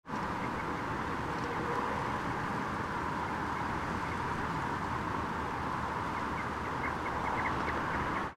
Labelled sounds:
Pallas's Sandgrouse (Syrrhaptes paradoxus)